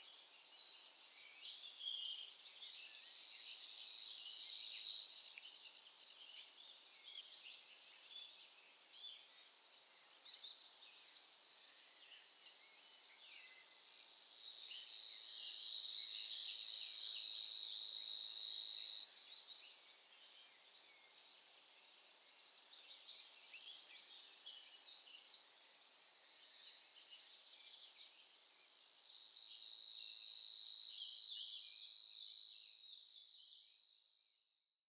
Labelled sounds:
Eurasian Penduline Tit (Remiz pendulinus)
- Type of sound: song